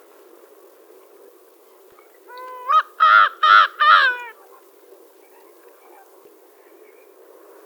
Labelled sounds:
Slender-billed Gull (Chroicocephalus genei)
- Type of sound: flight call
- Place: Orbetello, Provincia di Grosseto, Toscana, Italy
- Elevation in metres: 0
- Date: 2018-02-04 16:30